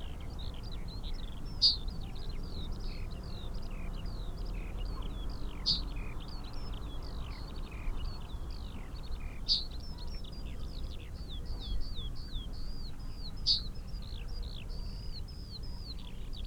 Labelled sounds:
Yellowhammer (Emberiza citrinella)